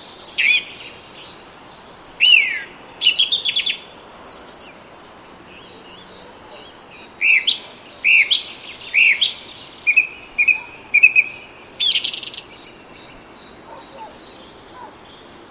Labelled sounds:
Song Thrush (Turdus philomelos)
- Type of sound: song